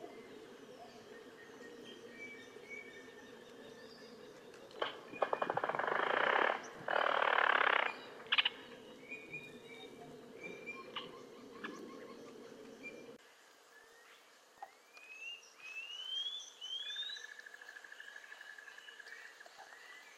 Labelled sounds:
Blue-throated Piping Guan (Pipile cumanensis)
- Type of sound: song